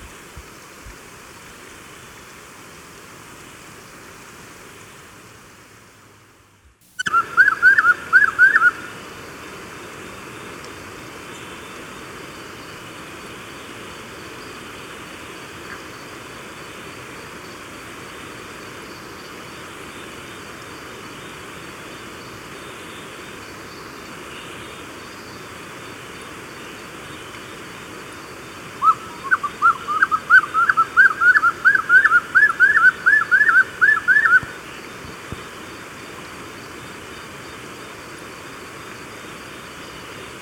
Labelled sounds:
Lyre-tailed Nightjar (Uropsalis lyra)
- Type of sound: song